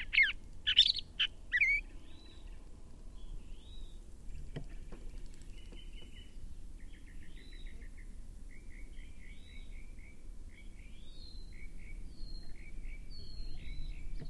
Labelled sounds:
Curve-billed Thrasher (Toxostoma curvirostre)